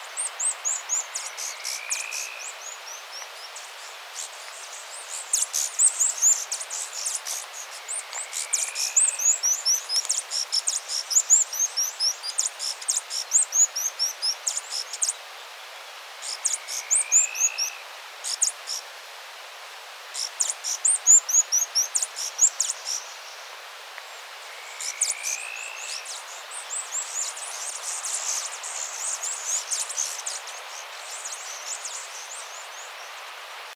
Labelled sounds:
Fiery-throated Metaltail (Metallura eupogon)
- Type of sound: call